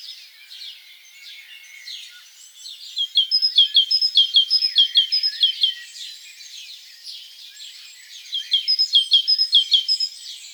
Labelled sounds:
Great Tit (Parus major)
- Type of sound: song